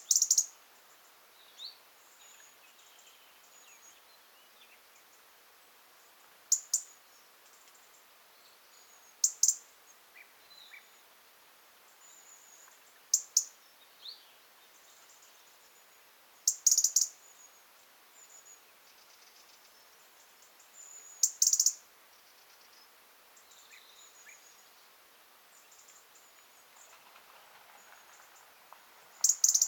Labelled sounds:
European Robin (Erithacus rubecula)
- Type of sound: call